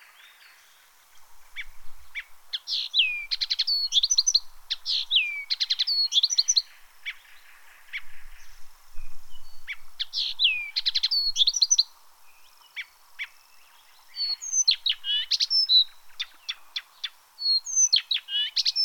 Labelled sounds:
Blyth's Reed Warbler (Acrocephalus dumetorum)